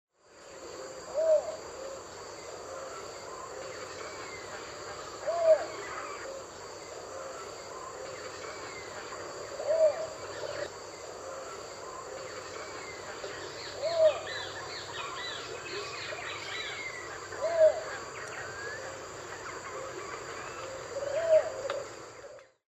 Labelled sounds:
Least Bittern (Ixobrychus exilis)
- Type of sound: Song
- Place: El Vaticano wetland, Caquetá, Colombia
- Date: 2021-11-18 07:00